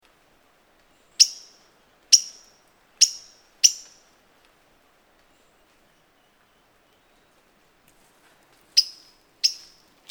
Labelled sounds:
Grey-throated Leaftosser (Sclerurus albigularis)
- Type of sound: call, song
- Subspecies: zamorae
- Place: Puerto Minero, Zamora-Chinchipe, Ecuador
- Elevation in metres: 1350
- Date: 2012-04-05 08:00
- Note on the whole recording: 'chek' calls and agitated song in response to playback from the same bird as XC108395